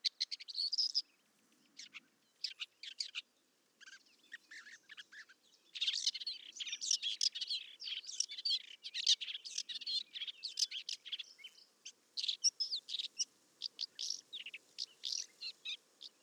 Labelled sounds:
Woodchat Shrike (Lanius senator)